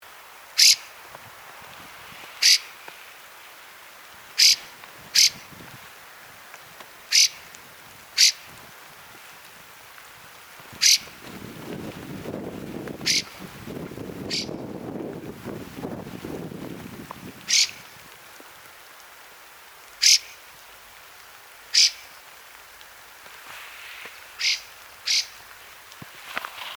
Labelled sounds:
Austral Thrush (Turdus falcklandii)
- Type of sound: alarm call, call
- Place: El Chalten, Lago Argentino, Santa Cruz, Argentina
- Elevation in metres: 400
- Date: 2019-03-06 08:00
- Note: About 30ft away in open area with scattered trees around Parque Nacional HQ. Alarming at nearby Austral Pygmy-Owl